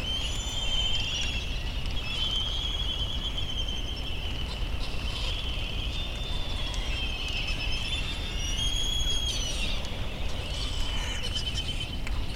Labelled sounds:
Laysan Albatross (Phoebastria immutabilis)